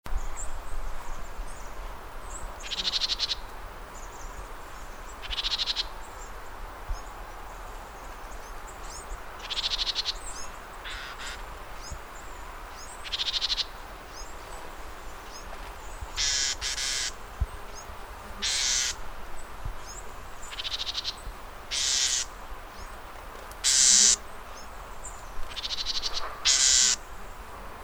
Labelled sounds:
House Wren (Troglodytes aedon)
- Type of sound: call
- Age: adult, nestling
- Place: Rocky Point Bird Observatory, Metchosin, Vancouver Island, BC, Canada
- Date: 2012-07-31 09:45
- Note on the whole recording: HOWR "ch-ch-ch" calls from adult, fledgling HOWR giving more distant downslurred calls earlier, plus downslurred BEWR buzz calls very close. HOWR and BEWR near end. CLSW calls in flight. Recorded on a Marantz PMD661 recorder using a Sennheiser ME66 microphone